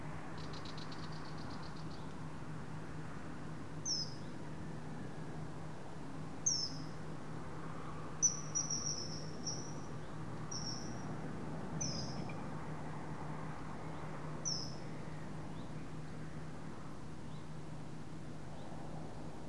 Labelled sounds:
Common Kingfisher (Alcedo atthis)
- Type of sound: call
- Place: Mormoiron - Lac d'Argile, France
- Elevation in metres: 240
- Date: 2023-09-10 07:00